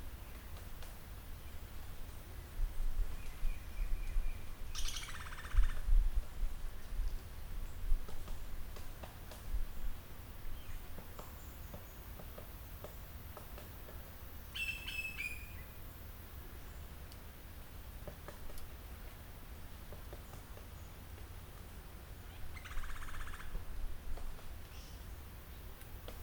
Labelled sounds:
Cinnamon Woodpecker (Celeus loricatus)